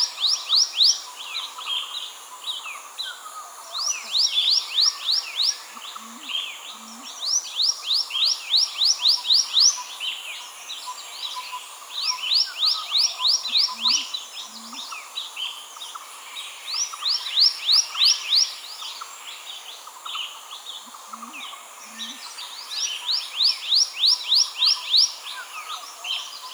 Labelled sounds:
Scarlet Minivet (Pericrocotus speciosus)
- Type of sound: song